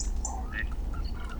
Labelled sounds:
Gadwall (Mareca strepera)
- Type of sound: call
- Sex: male
- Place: Arrondissement du Blanc (near Saint-Michel-en-Brenne), Indre, Centre-Val de Loire, France
- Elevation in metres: 90
- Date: 2023-11-25 17:28